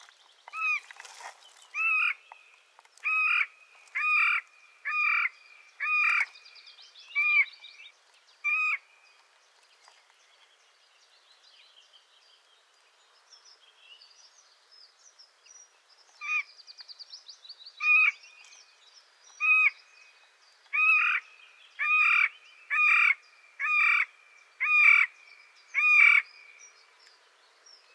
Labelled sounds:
Horned Grebe (Podiceps auritus)
- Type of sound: alarm call, call
- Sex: male
- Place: Harstad, Harstad, Troms, Norway
- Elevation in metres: 10
- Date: 2017-06-13 07:00
- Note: Telinga stereo, Zoom H5